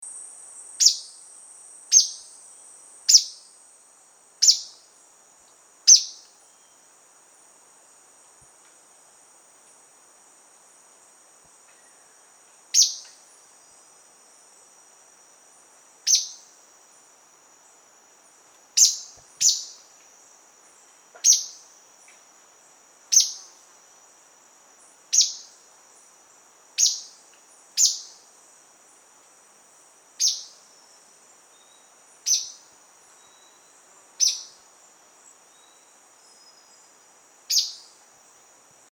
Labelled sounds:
Tawny-throated Leaftosser (Sclerurus mexicanus)
- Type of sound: call
- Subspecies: pullus
- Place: Nusagandi, Panama
- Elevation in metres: 360
- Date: 2016-12-18